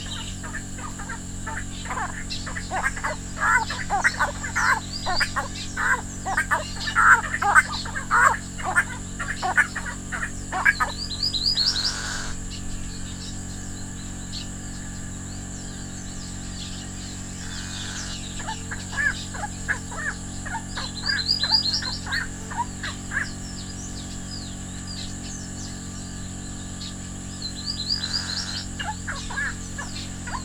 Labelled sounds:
Giant Wren (Campylorhynchus chiapensis)
- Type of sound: call
- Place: Salto de Agua, Pijijiapan, Chiapas, Mexico
- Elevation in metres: 10
- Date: 2018-09-05 12:30
- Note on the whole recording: Wildtronics mono amplified Noise of some motor in the background